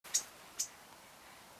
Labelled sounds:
Savi's Warbler (Locustella luscinioides)
- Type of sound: call
- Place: Häädemeeste Parish, Pärnu County, Estonia
- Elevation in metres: 0
- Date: 2014-08-18 08:00
- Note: Contact call